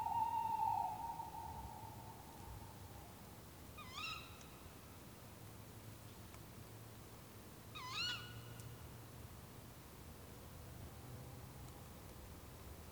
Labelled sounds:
Tawny Owl (Strix aluco)